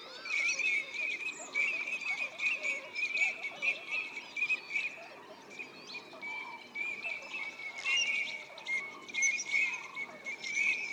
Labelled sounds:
Eurasian Teal (Anas crecca)